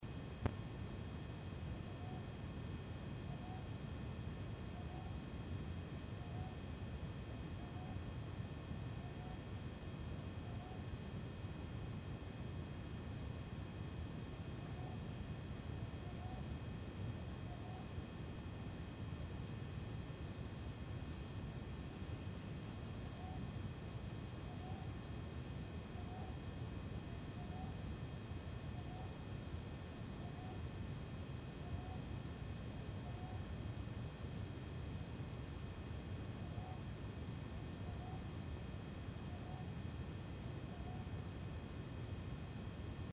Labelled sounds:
Sultan's Cuckoo-Dove (Macropygia doreya)
- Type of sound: song
- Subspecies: albiceps
- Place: Morotai, km4 north of Sidowa, Moluccas, Indonesia
- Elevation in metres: 250
- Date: 2014-09-07 09:49